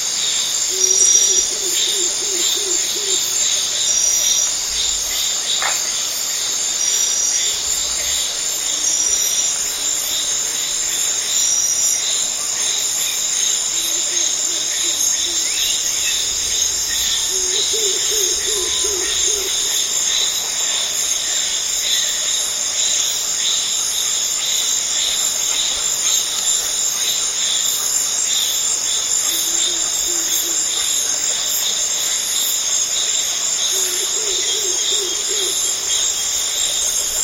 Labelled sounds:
Spectacled Imperial Pigeon (Ducula perspicillata)
- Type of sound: call